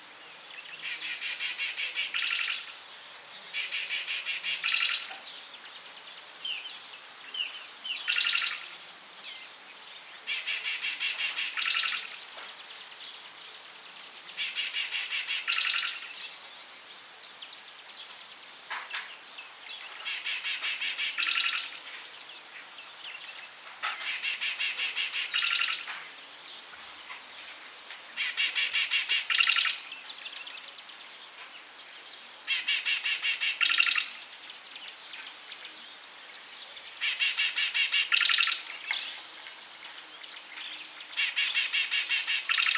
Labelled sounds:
Rattling Cisticola (Cisticola chiniana)
- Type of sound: song
- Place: Lake Elementaita, Kenya
- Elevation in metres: 1800
- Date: 2011-11-23 07:00
- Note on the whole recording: Recorded near the shore of Lake Elementaita, James Bradley solved the ID on this recording!